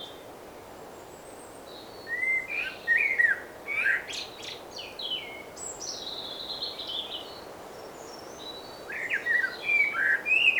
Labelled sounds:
Common Blackbird (Turdus merula)
- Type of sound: song